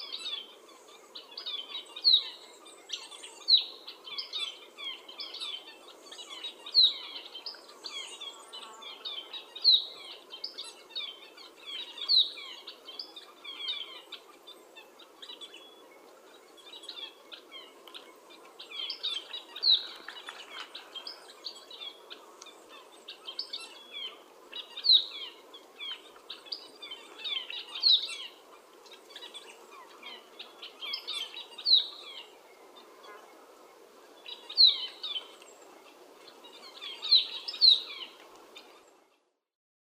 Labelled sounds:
Chestnut-breasted Chlorophonia (Chlorophonia pyrrhophrys)